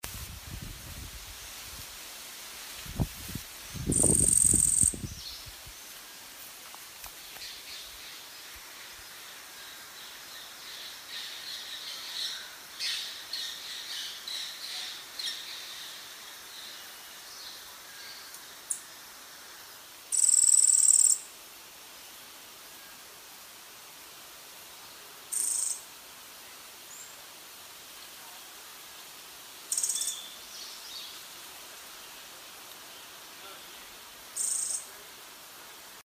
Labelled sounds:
Yellow-faced Grassquit (Tiaris olivaceus)
- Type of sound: song
- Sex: male
- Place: Reserva Curi-Cancha, Monteverde, Costa Rica
- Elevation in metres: 1500
- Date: 2016-07-29 08:30
- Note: Bird was about 10ft away on the edge of a grassy field and working with its mate to build a nest in a small patch of grass along the trail. Both birds were bringing material to the nest site. Amplified and high pass filter with Audacity